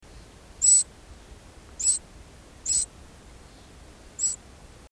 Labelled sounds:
Eurasian Wren (Troglodytes troglodytes)
- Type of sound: Begging
- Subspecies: zetlandicus
- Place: Shetland, United Kingdom
- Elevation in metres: 3
- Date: 2009-06-12